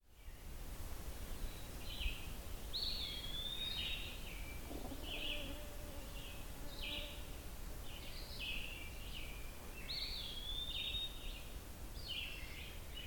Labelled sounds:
Eastern Wood Pewee (Contopus virens)
- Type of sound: song
- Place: Barry Rd at Ashton Rd, Canada
- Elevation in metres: 50
- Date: 2019-06-29 07:47
- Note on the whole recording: Eastern Wood Pewee start about 2.5 sec in, vireo calling as well